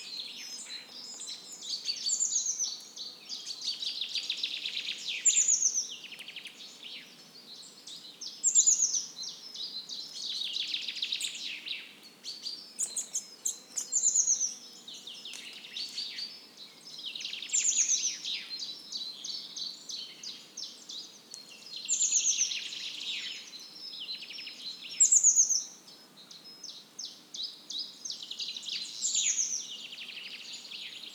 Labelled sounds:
Eurasian Blue Tit (Cyanistes caeruleus)
- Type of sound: call